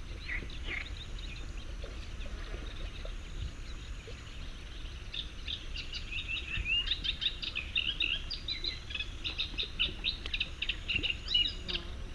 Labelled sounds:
Moustached Warbler (Acrocephalus melanopogon)
- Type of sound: song